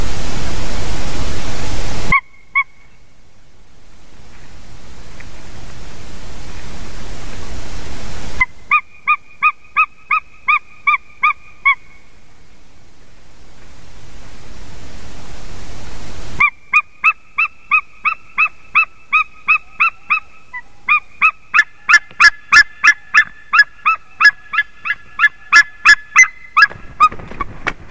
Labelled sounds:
White-tailed Eagle (Haliaeetus albicilla)
- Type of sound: song
- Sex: male
- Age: adult
- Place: Vecpils pagasts, Durbe Municipality, Latvia
- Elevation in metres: 70
- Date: 2021-03-04 06:50
- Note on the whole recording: The male sings his mating call. Recording is made with a video camera placed at the nest of a white-tailed sea eagle at the altitude of about 25 m above ground. Recording is not modified in any way. The microphone is placed under the nest and the mating took place on the nest. Habitat is a mixed forest with broadleaved and coniferous trees with some wetland